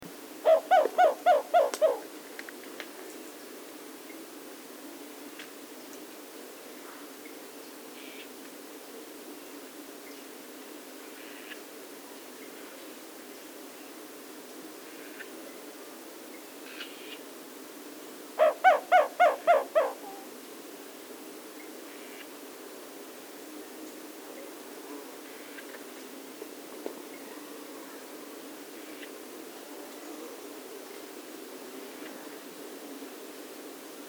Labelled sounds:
White-throated Tapaculo (Scelorchilus albicollis)
- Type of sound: call
- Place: PN La Campana, Chile
- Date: 2010-02-12 10:40